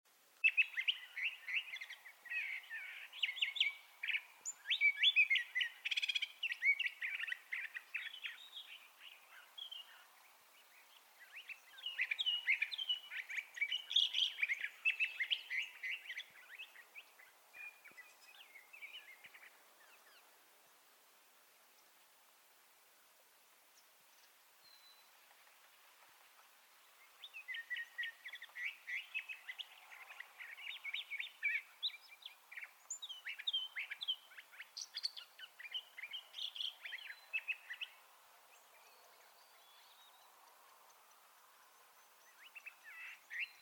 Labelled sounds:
Curve-billed Thrasher (Toxostoma curvirostre)
- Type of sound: song
- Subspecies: celsum
- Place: Portal, Arizona, United States
- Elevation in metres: 1400
- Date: 2006-01-28 15:30